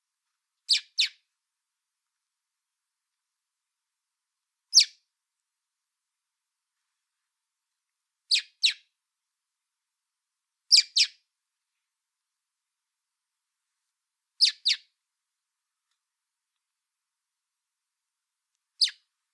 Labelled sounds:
Common Blackbird (Turdus merula)